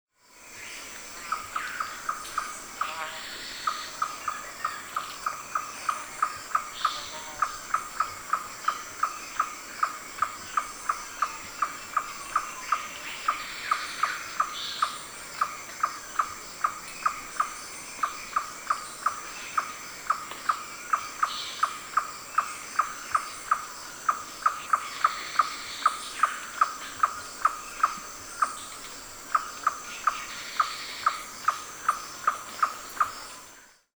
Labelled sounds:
Green-backed Trogon (Trogon viridis)
- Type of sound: call
- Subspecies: viridis
- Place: Cristalino Jungle Lodge, MT, Brazil
- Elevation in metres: 200
- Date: 2011-08-21 11:10